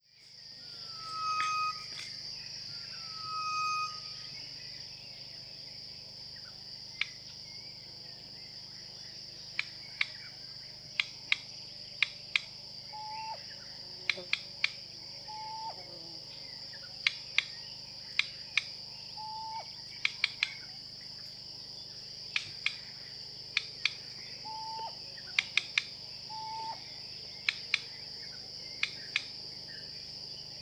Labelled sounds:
Grey-headed Bushshrike (Malaconotus blanchoti)
- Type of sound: call, song
- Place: Nselweni Bush Camp, Hluhluwe-iMfolozi Park, South Africa
- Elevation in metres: 90
- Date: 2017-03-09 06:10
- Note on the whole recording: Hluhluwe-iMfolozi-Park Nselweni Bush Camp